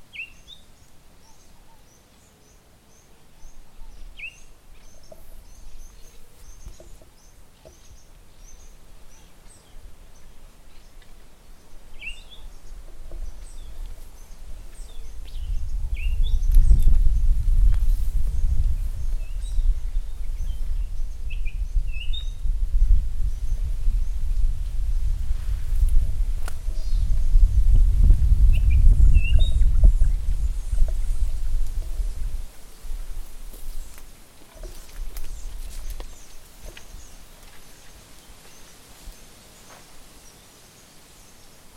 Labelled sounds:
Yellow Oriole (Icterus nigrogularis)
- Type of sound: song